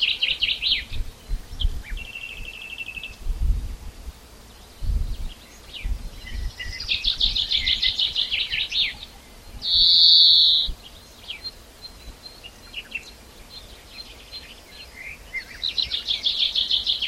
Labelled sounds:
European Greenfinch (Chloris chloris)
- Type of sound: call